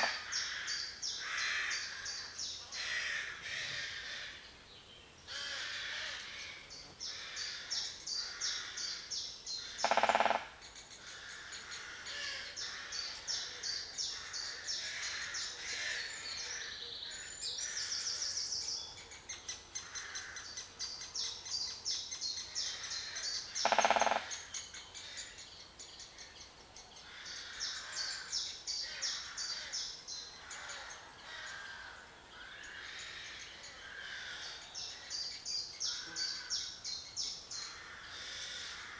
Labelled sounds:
Great Spotted Woodpecker (Dendrocopos major)